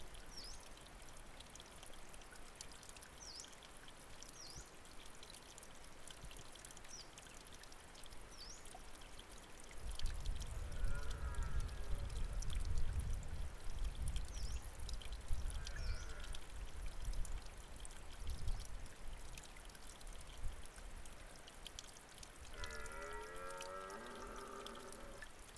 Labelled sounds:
Yellow-browed Warbler (Phylloscopus inornatus)
- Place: Isle of Rum, Scotland, United Kingdom
- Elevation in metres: 60
- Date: 2020-09-29 09:30